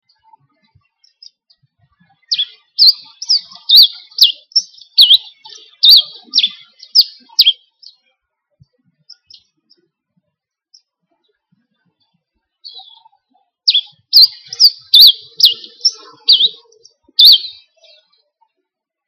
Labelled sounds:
Tucuman Mountain Finch (Poospiza baeri)
- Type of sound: song
- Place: Doctor Manuel Belgrano, Jujuy, Argentina
- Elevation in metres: 3100
- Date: 2011-12-09
- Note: Canto en el extremo de una Bacharis sp, canto territorial, se vio, fotografio y grabo el ave